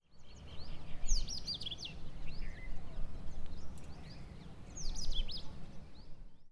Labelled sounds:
Indian Robin (Copsychus fulicatus)
- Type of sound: song
- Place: Hyderabad, Hyderabad, Telangana, India
- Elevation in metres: 500
- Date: 2020-02-28 07:30